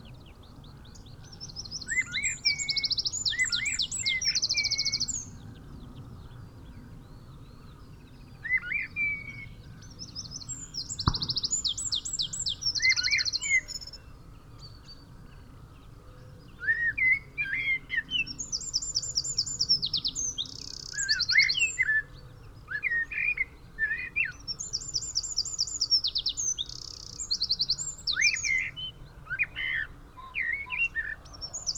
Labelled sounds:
Common Blackbird (Turdus merula)
- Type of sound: song